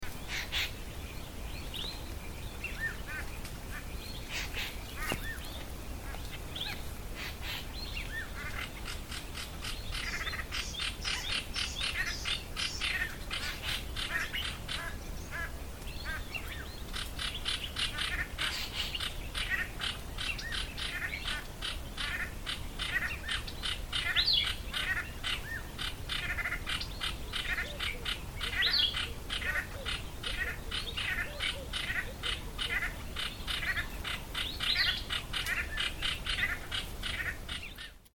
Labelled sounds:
Terrestrial Brownbul (Phyllastrephus terrestris)
- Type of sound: call
- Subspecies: intermedius
- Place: Inhaca island, Mozambique
- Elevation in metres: 10
- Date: 2010-08-08 07:15
- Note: Calls by feeding flock